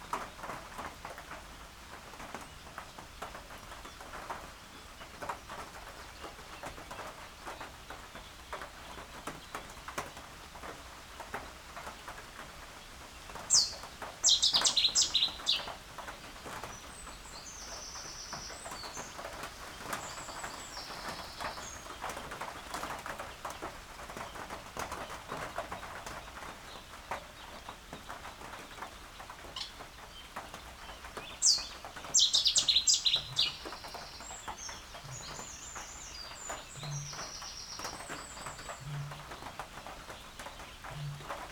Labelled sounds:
Cetti's Warbler (Cettia cetti)
- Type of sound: song